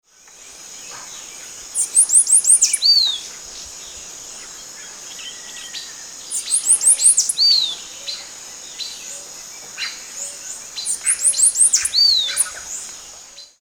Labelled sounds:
Bananaquit (Coereba flaveola)
- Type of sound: song
- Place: Roura, auberge des orpailleurs, French Guiana
- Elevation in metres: 6
- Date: 2010-09-16